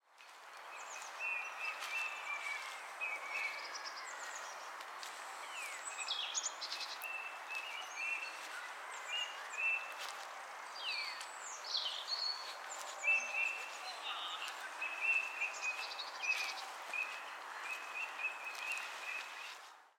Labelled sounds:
Eurasian Teal (Anas crecca)
- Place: Arrondissement d'Angers (near Angers), Maine-et-Loire, Pays de la Loire, France
- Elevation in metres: 20
- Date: 2021-12-17 10:30